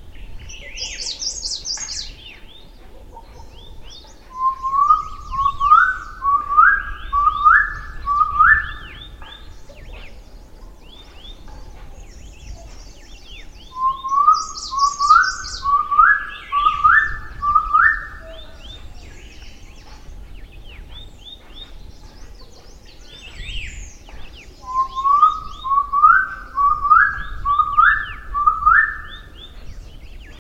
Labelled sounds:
Hill Partridge (Arborophila torqueola)
- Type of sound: song